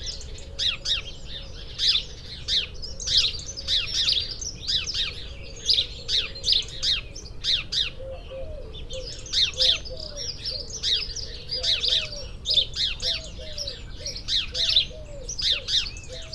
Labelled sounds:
House Sparrow (Passer domesticus)
- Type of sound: call